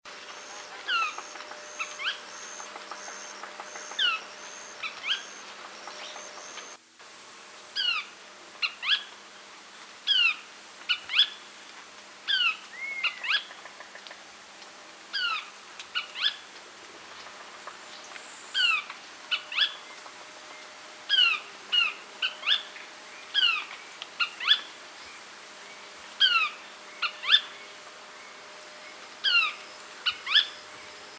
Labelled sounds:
Plain-crowned Spinetail (Synallaxis gujanensis)
- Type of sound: song
- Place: Rio Purus, Santa Rosa do Purus, Acre, Brazil
- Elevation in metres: 200
- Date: 2008-08-05 12:30
- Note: DCB 626-8, natural and after play-back